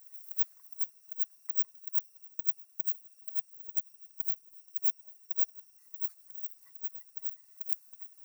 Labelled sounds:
Spiny-legged Bush-cricket (Antaxius spinibrachius)
- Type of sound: calling song
- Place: Arrondissement de Château-Gontier (near Renazé), Mayenne, Pays de la Loire, France
- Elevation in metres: 60
- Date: 2023-08-10 23:30